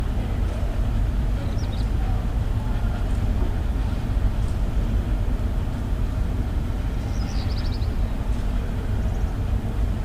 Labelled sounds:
Black Redstart (Phoenicurus ochruros)
- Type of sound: call
- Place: São Nicolau (near Lisboa), Lisbon, Lisboa, Portugal
- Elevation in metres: 10
- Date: 2022-04-24 10:05